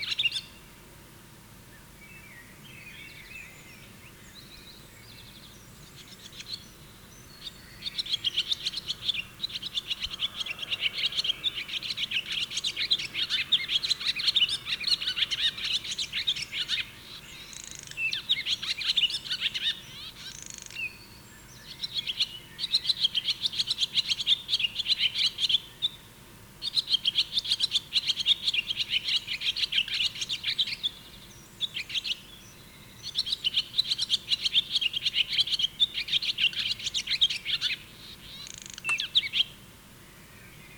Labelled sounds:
Barn Swallow (Hirundo rustica)
- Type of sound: song